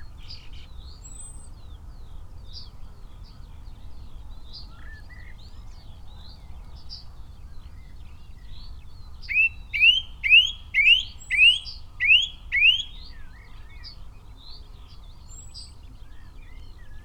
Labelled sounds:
Song Thrush (Turdus philomelos)
- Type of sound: song